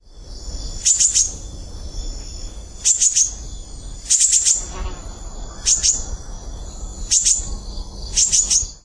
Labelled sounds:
Yellow-breasted Flowerpecker (Prionochilus maculatus)
- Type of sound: call
- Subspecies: oblitus
- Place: Johor, Panti Forest Reserve, Malaysia
- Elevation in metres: 30
- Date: 2014-01-18 11:00